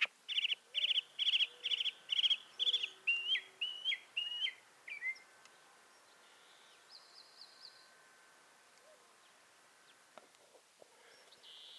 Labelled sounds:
Northern Mockingbird (Mimus polyglottos)
- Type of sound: song